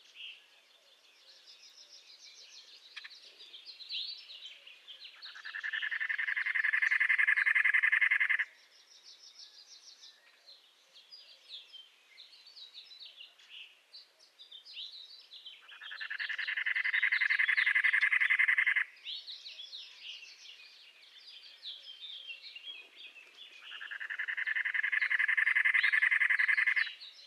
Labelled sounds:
Cactus Wren (Campylorhynchus brunneicapillus)
- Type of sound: song